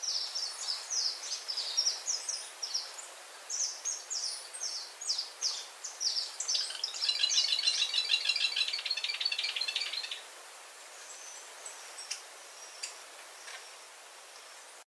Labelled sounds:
Scarlet-bellied Mountain Tanager (Anisognathus igniventris)
- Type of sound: song